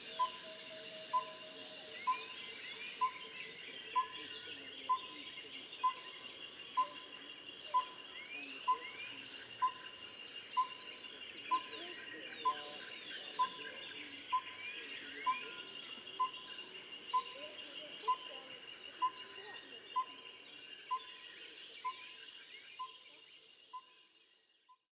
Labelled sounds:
Red-rumped Tinkerbird (Pogoniulus atroflavus)
- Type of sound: song